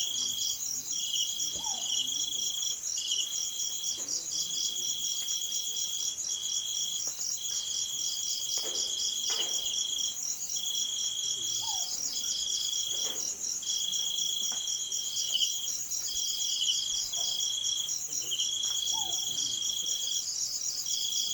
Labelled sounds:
Collared Scops Owl (Otus lettia)
- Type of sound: song